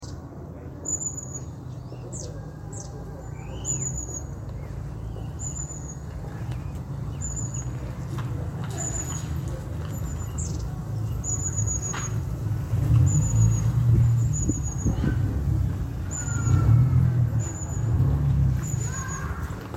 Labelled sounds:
Long-tailed Tit (Aegithalos caudatus)
- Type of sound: call, song
- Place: Great Britain (near Cambridge), Cambridgeshire, England, United Kingdom
- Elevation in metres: 20
- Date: 2020-12-22 09:00
- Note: Bird seen perched on top of a tree on a busy street